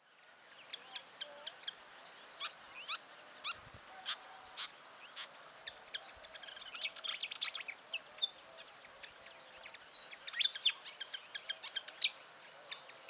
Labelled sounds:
Malaysian Pied Fantail (Rhipidura javanica)
- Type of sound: song
- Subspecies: longicauda
- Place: Hat Kanxa, Vientiane Prefecture, Laos
- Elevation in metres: 170
- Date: 2021-05-03 07:30